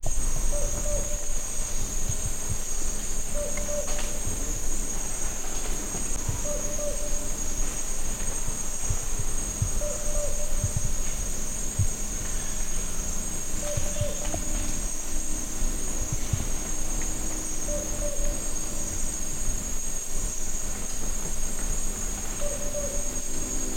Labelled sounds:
Tanimbar Boobook (Ninox forbesi)
- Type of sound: song
- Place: Old Logging Track, Southern Yamdena, Indonesia
- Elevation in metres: 120
- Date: 2015-11-05 19:00